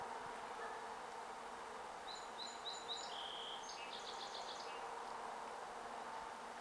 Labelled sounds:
Song Sparrow (Melospiza melodia)
- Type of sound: song
- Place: Batchawana Bay Provincial Park, Ontario, Canada
- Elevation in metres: 180
- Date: 2014-05-10 10:53
- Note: Modifications: HPF2000 Recorded with Sennheiser ME66 /K6 and Olympus LS-14